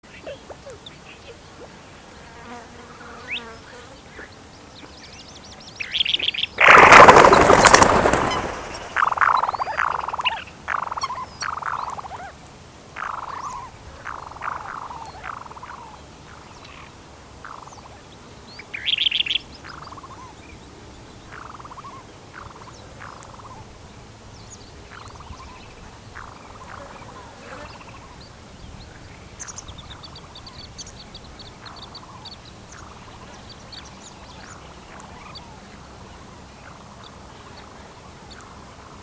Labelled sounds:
Black-bellied Sandgrouse (Pterocles orientalis)
- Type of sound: alarm call, call, flight call
- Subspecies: arenarius
- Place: Karaulbazar District, Bukhara Province, Uzbekistan
- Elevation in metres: 220
- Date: 2014-05-08 06:00